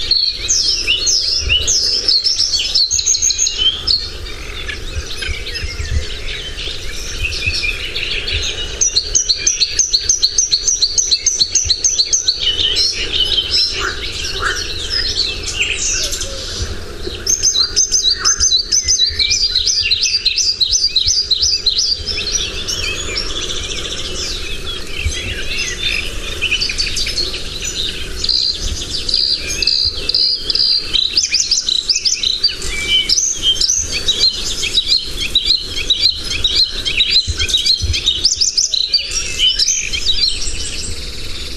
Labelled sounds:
Bluethroat (Luscinia svecica)
- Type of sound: song